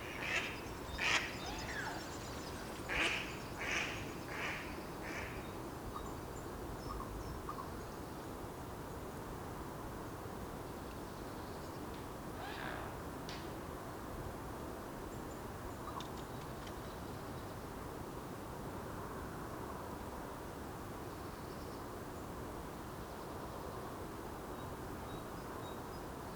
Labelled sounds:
Mute Swan (Cygnus olor)
- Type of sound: call